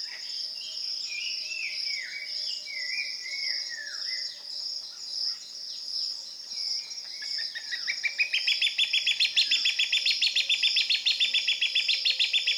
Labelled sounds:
Crowned Hornbill (Lophoceros alboterminatus)
- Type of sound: song